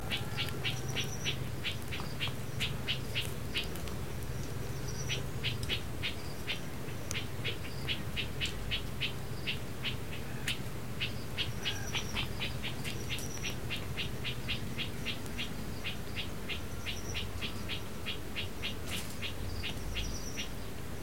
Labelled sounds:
African Reed Warbler (Acrocephalus baeticatus)
- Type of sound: song
- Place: Mazimbu, Morogoro, Tanzania
- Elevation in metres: 450
- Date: 2011-12-09 09:00
- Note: ZoomH4n Rode videomic